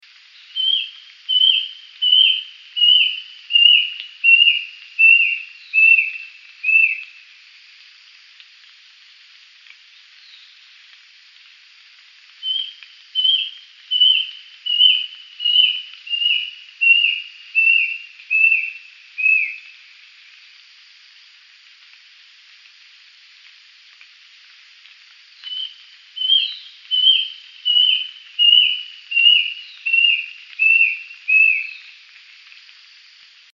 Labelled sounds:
Brush Cuckoo (Cacomantis variolosus)
- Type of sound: song
- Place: Biak Island, Indonesia
- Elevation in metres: 30
- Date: 2009-07-20